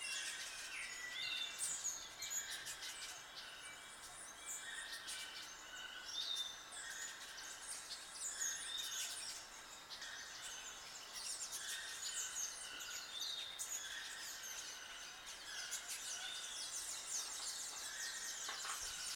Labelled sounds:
Rufous-tailed Hummingbird (Amazilia tzacatl)
- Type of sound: song